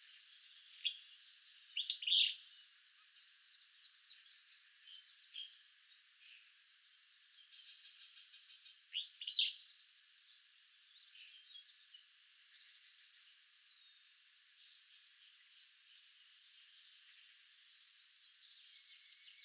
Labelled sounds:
Willow Flycatcher (Empidonax traillii)
- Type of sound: song